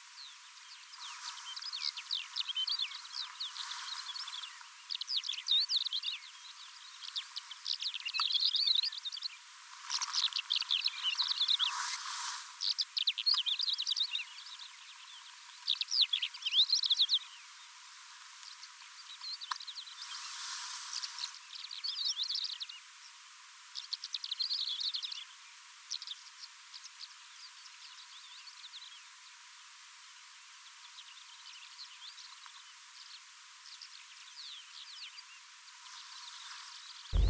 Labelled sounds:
Greater Short-toed Lark (Calandrella brachydactyla)
- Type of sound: song